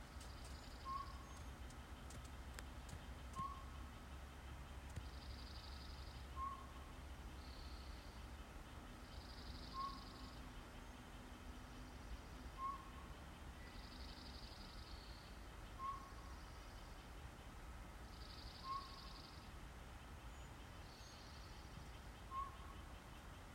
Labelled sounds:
Northern Pygmy Owl (Glaucidium californicum)
- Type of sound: song
- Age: adult
- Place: West Vancouver, Metro Vancouver, British Columbia, Canada
- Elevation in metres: 50
- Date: 2021-03-07 09:30